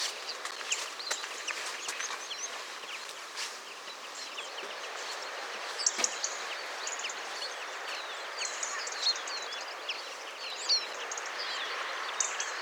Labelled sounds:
Yellowhammer (Emberiza citrinella)
- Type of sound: flight call
- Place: Héliport CROSS Gris Nez (near Audinghen), Pas-de-Calais, Hauts-de-France, France
- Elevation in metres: 50
- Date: 2022-10-29 09:00